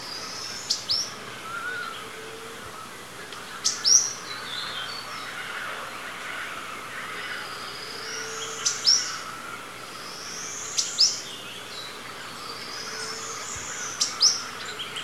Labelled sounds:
White-winged Tanager (Piranga leucoptera)
- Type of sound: call
- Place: Gomez Farias area, Tamaulipas, Mexico
- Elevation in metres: 100
- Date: 2000-06-05 08:00
- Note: ID certainty 90%. (Archiv. tape 104 side A track 19 seq. A)